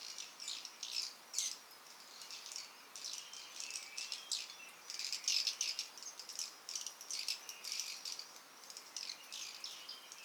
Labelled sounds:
Mascarene Swiftlet (Aerodramus francicus)